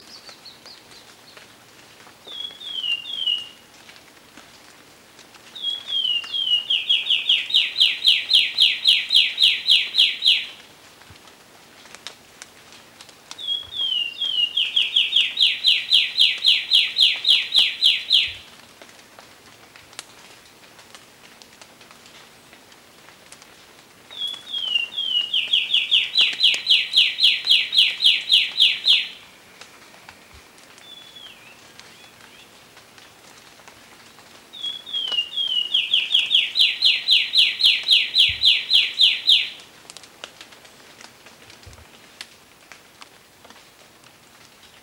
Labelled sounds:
Riverbank Warbler (Myiothlypis rivularis)
- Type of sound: song
- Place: Ubatuba - Folha Seca road, Sao Paulo, Brazil
- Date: 2004-07-23 06:30
- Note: ID certainty 100%. (Archiv. tape 322 side B track 31 seq. B)